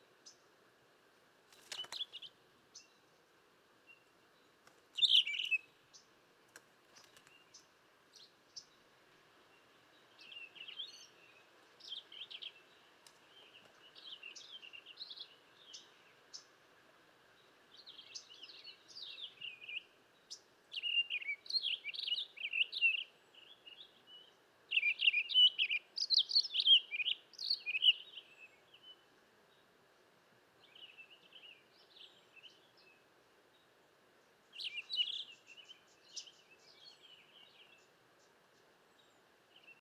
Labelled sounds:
Townsend's Solitaire (Myadestes townsendi)